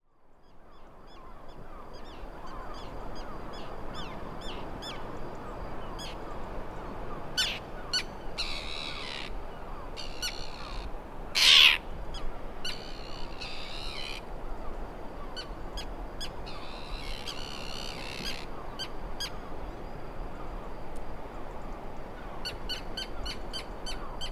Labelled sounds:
Common Tern (Sterna hirundo)
- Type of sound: alarm call, flight call
- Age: adult
- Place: Pico da Vigia, Santa Barbara, Portugal
- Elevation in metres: 110
- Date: 2022-07-24 07:30
- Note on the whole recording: Two adult birds, mobbing recordist in cliff top fields; birds presumably with young somewhere on cliffs below